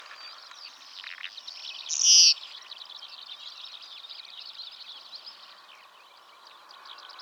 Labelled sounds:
Calandra Lark (Melanocorypha calandra)
- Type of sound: call, flight call
- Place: Campo de Belchite (near Codo), Zaragoza, Aragon, Spain
- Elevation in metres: 260
- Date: 2022-05-18 06:00